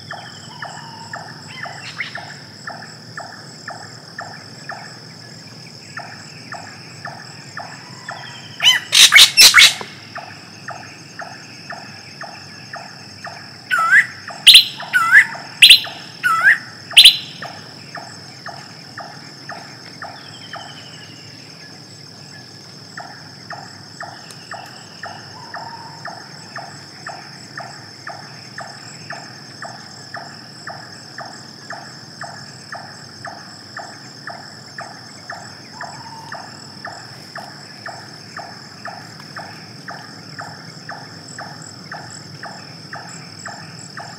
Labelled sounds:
Large-tailed Nightjar (Caprimulgus macrurus)
- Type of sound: song